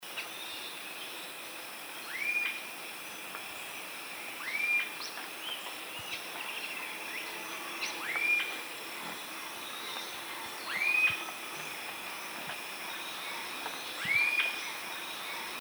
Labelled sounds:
Bluish-fronted Jacamar (Galbula cyanescens)
- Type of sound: call
- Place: Rio Chandless, Parque Estadual Chandless, Manoel Urbano, Acre, Brazil
- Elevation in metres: 190
- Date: 2008-02-17 07:17
- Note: DCB 602-16Ad